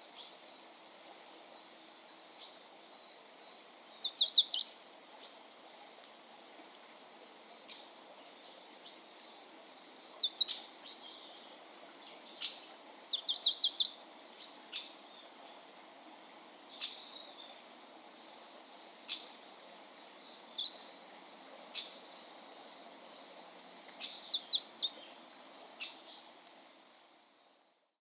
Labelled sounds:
Common Chaffinch (Fringilla coelebs)